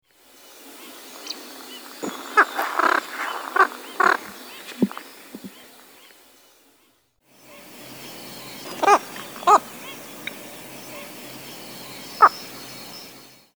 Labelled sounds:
Squacco Heron (Ardeola ralloides)
- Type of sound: flight call
- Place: Bushwillow Estate, Vaalkop Dam Nature Reserve, near Beestekraal, North West, South Africa
- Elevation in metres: 1000
- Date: 2015-12-31 11:30
- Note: A Squacco voicing its concern while flying off. Was fishing directly alongside a Striated Heron